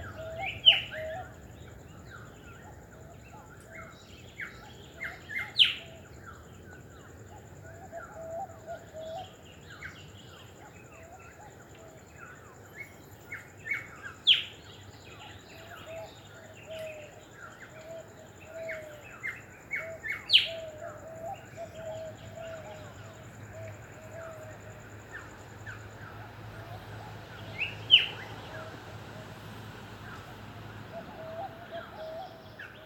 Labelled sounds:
Mangrove Golden Whistler (Pachycephala melanura)
- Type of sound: dawn song